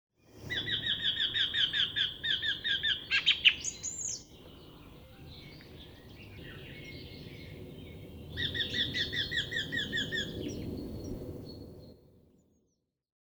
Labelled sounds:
Eurasian Wryneck (Jynx torquilla)
- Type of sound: call
- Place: Rotlia Stange, County of Hedmark, Norway
- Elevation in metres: 150
- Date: 2014-04-20 14:00